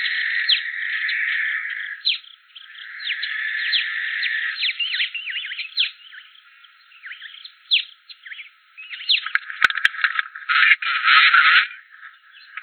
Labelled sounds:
Western Barn Owl (Tyto alba)
- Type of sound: call